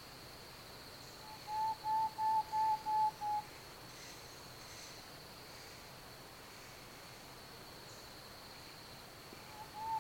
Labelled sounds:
Thrush-like Antpitta (Myrmothera campanisona)
- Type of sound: song